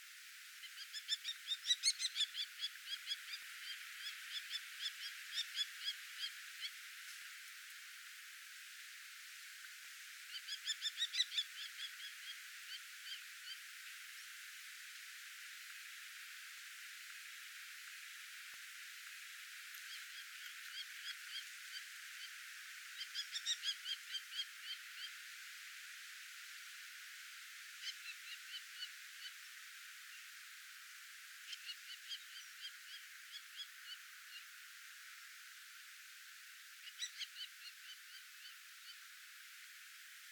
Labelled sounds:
Common Kestrel (Falco tinnunculus)
- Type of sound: flight call
- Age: adult
- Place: Ger, Pyrénées-Atlantiques, Aquitaine, France
- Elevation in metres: 420
- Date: 2021-05-17 11:00
- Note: Kestrel in flight harracing a Black Kite